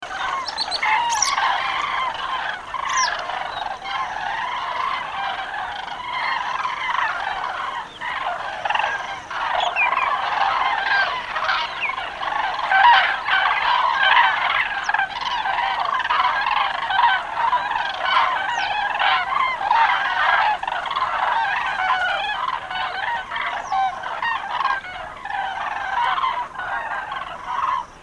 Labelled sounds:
Common Crane (Grus grus)
- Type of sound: call
- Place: Lake Boyo marshes, Ethiopia
- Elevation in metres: 1900
- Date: 2015-01-09 16:00